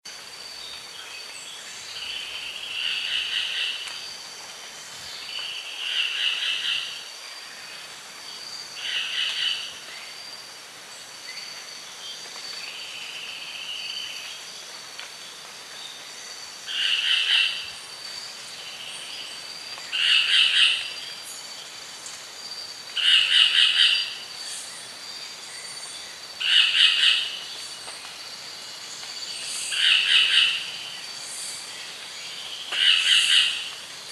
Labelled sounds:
Pernambuco Foliage-gleaner (Automolus lammi)
- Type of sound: song
- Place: Estação Ecológica de Murici, Murici, Alagoas, Brazil
- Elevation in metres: 550
- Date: 2018-03-28 5:40
- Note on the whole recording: DCB 747-12B